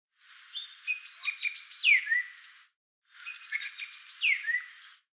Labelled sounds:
Olivaceous Saltator (Saltator olivascens)
- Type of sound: song
- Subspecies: plumbeus
- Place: Ibagué, Tolima, Colombia
- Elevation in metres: 1000
- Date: 2020-04-05 07:30
- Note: Archivo filtrado y acortado entre intervalos. Individuo es escuchado en una zona arbolada en una unidad residencial